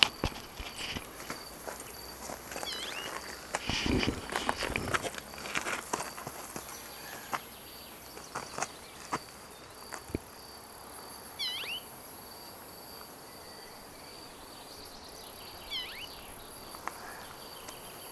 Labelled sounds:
Krüper's Nuthatch (Sitta krueperi)
- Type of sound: call
- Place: Osmangazi, Bursa, Turkey
- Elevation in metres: 800
- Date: 2010-06-19 06:30